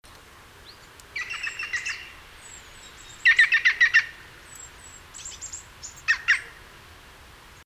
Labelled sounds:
European Green Woodpecker (Picus viridis)
- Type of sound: call
- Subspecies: viridis
- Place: Gmina Leoncin, Nowy Dwór Mazowiecki County, Masovian Voivodeship, Poland
- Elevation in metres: 70
- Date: 2013-09-22 18:08
- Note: Probably young bird (hatch this Year), probably male